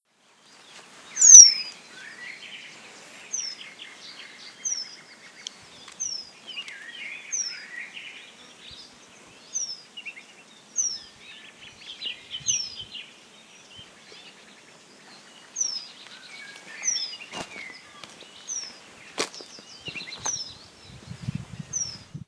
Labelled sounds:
White-crowned Penduline Tit (Remiz coronatus)
- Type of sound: call
- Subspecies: coronatus
- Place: Chimgon, Bustonlik tumani, Toshkent Viloyati, Uzbekistan
- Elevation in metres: 1400
- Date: 2015-05-20 09:00